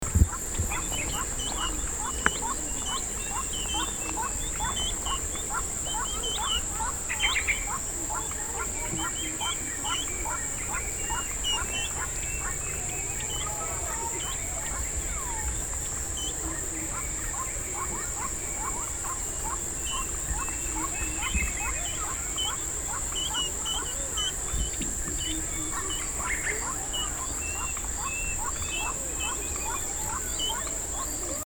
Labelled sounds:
Chestnut Munia (Lonchura atricapilla)
- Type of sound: call, flight call
- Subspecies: jagori
- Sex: female, male
- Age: adult
- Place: Kinabatangan District (near Kinabatangan), Bahagian Sandakan, Sabah, Malaysia
- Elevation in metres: 10
- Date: 2022-05-26 16:30